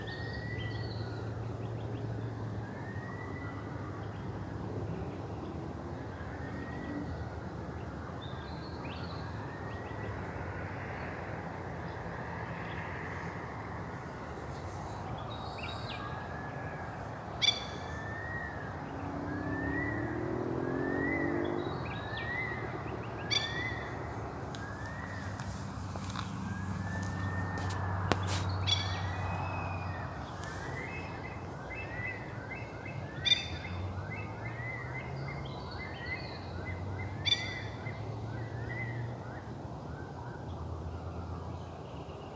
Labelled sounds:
Bush Stone-curlew (Burhinus grallarius)
- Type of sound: call
- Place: Aspley, Brisbane City, Queensland, Australia
- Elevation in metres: 30
- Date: 2020-09-15 04:51